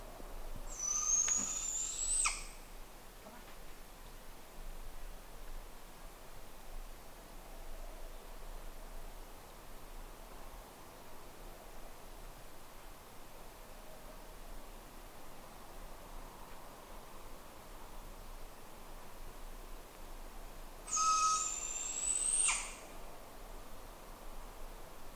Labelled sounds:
Barred Owl (Strix varia)
- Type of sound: begging call
- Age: juvenile
- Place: Quilcene, Jefferson County, Washington, United States
- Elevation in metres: 110
- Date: 2020-07-26 21:35
- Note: Habitat: mixed coniferous and deciduous forest. This bird was no longer a nestling, but still making the juv begging sound. It was calling from a low branch of a maple tree then moving to another tree 100 feet away and repeating for about a half hour